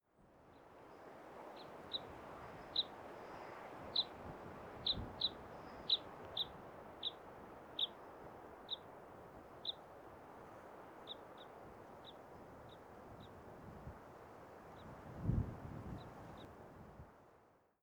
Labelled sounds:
Red Crossbill (Loxia curvirostra)
- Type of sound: flight call
- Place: Den Hoorn Texel, Texel, Noord-Holland, Netherlands
- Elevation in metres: 0
- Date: 2016-10-15 13:20
- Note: X-type (parakeet Crossbill) flying south over Texel, one bird alone